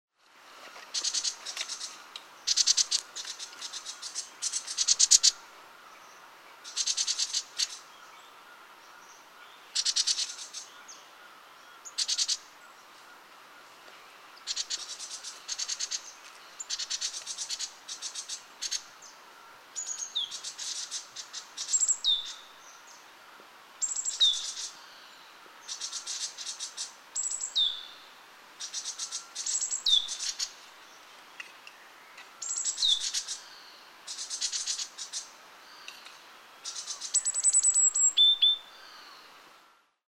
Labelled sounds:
Green-backed Tit (Parus monticolus)
- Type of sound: call, song
- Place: Eagle Nest, Lama camp area, Arrunachal Pradesh, India
- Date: 2018-03-29 18:00